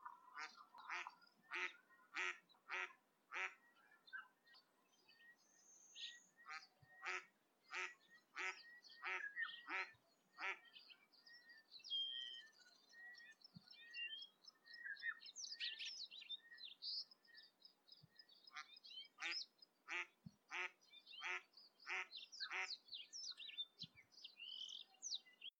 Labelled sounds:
Yellow-billed Duck (Anas undulata)
- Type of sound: call
- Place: Klerksdorp, Southern DC, North West, South Africa
- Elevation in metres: 1300
- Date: 2018-10-05 06:00
- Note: Birds were feeding and calling to each other